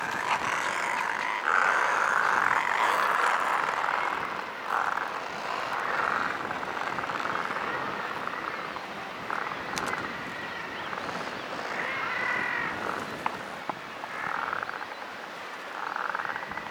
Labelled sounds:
Razorbill (Alca torda)
- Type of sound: alarm call, call, song
- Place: Westfjords Region, Iceland
- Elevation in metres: 140
- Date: 2018-07-19 22:00